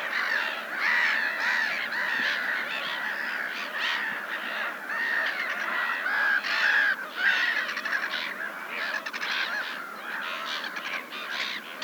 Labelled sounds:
Black-headed Gull (Chroicocephalus ridibundus)
- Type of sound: call